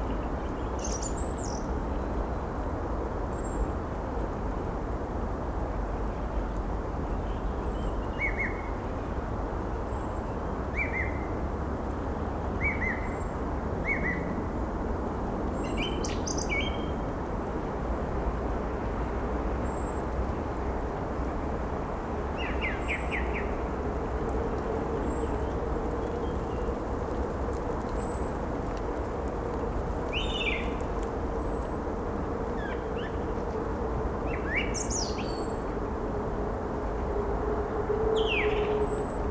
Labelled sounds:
Song Thrush (Turdus philomelos)
- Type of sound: song